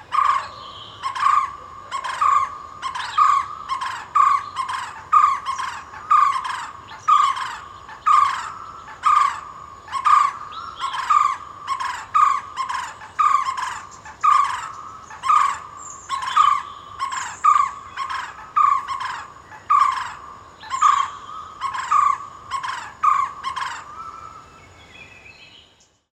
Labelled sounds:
White-cheeked Barbet (Psilopogon viridis)
- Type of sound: song